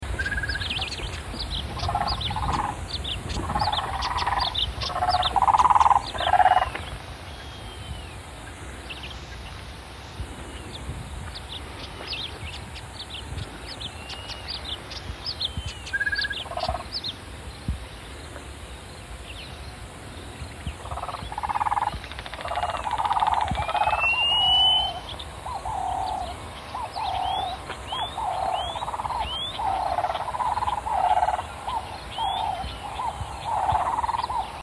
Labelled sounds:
Blue Crane (Grus paradisea)
- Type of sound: call
- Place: Fields west of Potteberg Guest House, Bredasdorp, Western Cape, South Africa
- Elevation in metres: 156
- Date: 2003-09-22